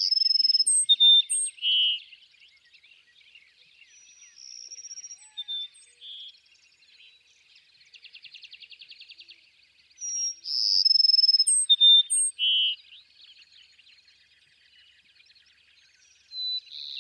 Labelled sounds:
Cassin's Sparrow (Peucaea cassinii)
- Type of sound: dawn song